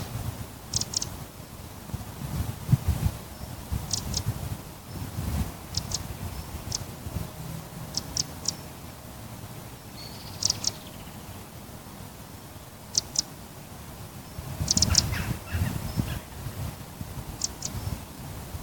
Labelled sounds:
Eurasian Wren (Troglodytes troglodytes)
- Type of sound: call
- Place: Arrondissement de Lille (near Villeneuve-d'Ascq), Nord, Hauts-de-France, France
- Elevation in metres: 20
- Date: 2022-02-08 18:00